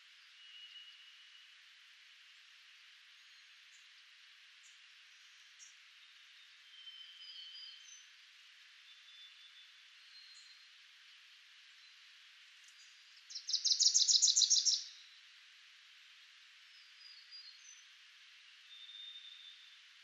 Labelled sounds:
Wilson's Warbler (Cardellina pusilla)
- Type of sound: song